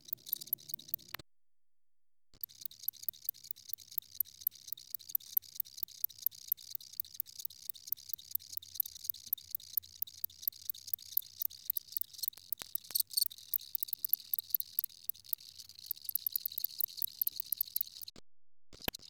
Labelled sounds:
Field Cricket (Gryllus campestris)
- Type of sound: courtship song